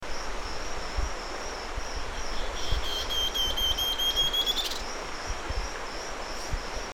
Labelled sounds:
Olivaceous Flatbill (Rhynchocyclus olivaceus)
- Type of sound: song
- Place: El canon del Rio Claro, Antioquia, Colombia
- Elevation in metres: 600
- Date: 2008-02-06 06:30
- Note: Re-identified by Dan Lane. Bird was close (10m) but took me a while to id it -never heard a Rhynchocyclus vocalising, so had no clue, initially! Same bird as my other Rhynchocyclus rec